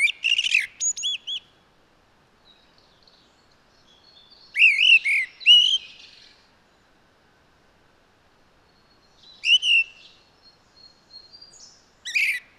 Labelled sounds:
Grey-winged Blackbird (Turdus boulboul)
- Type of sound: song